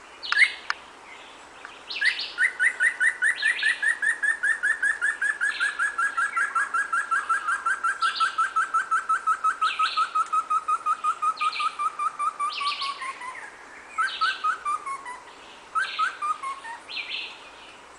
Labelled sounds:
Slaty Bristlefront (Merulaxis ater)
- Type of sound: song
- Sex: female
- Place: Vidal Ramos, Santa Catarina, Brazil
- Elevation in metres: 360
- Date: 2012-01-03 12:53